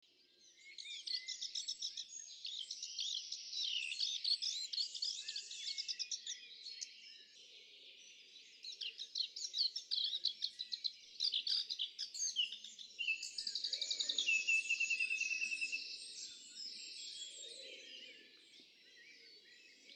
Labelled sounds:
Eurasian Blackcap (Sylvia atricapilla)
- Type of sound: aberrant and atypical, song
- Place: Roisey, Loire, Auvergne-Rhône-Alpes, France
- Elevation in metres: 1200
- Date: 2014-05-08 08:30
- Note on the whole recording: sylvia atricapilla type:atypical/aberrant song Le chanteur était perché sur un conifère, plutôt en hauteur. Il m'a semblé ressemblé à une fauvette mais le chant ne correspond pas, d’où ma perplexité. Je l'ai enregistré 3 fois sur deux ans et au même endroit